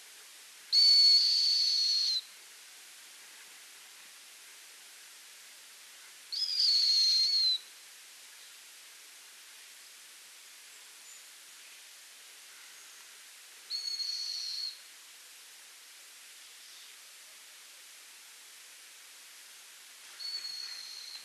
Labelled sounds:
Patagonian Tyrant (Colorhamphus parvirostris)
- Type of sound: call